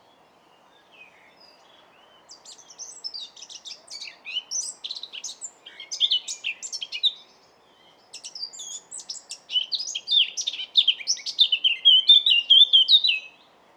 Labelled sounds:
Eurasian Blackcap (Sylvia atricapilla)
- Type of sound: song